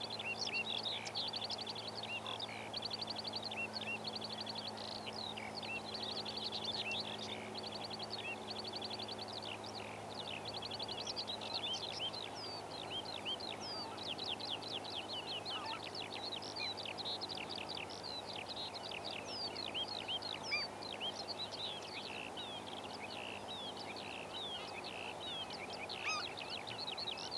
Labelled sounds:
Eurasian Skylark (Alauda arvensis)
- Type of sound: song